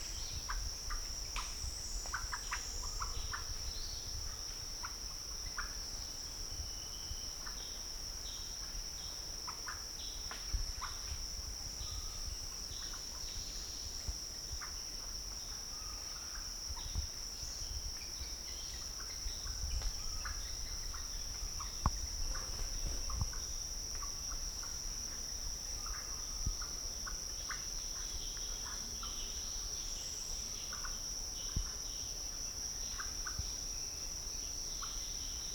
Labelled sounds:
Sao Tome Thrush (Turdus olivaceofuscus)
- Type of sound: call